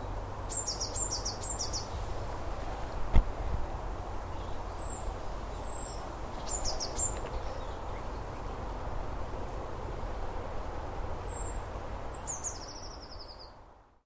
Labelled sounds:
Eurasian Blue Tit (Cyanistes caeruleus)
- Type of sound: call